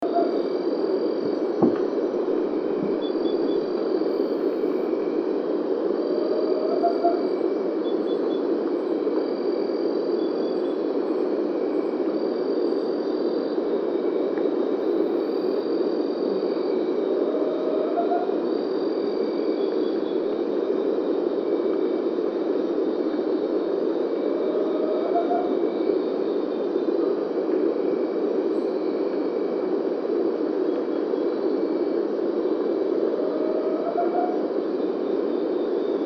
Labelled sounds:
Tropical Screech Owl (Megascops choliba)
- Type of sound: song
- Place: Villa Carmen Research Station, Peru
- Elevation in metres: 500
- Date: 2018-05-26 02:46